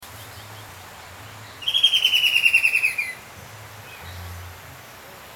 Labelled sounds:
Red-billed Scythebill (Campylorhamphus trochilirostris)
- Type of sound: song
- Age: adult
- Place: Cachipay, Cundinamarca, Colombia
- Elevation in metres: 1500
- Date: 2022-07-17 11:00